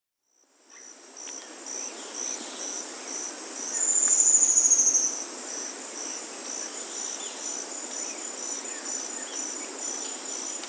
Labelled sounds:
Rufous-backed Stipplethroat (Epinecrophylla haematonota)
- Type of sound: song
- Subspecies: haematonota
- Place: Rio Yuracyacu E of Santa Cruz, Loreto, Peru
- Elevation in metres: 170
- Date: 2016-06-08 10:00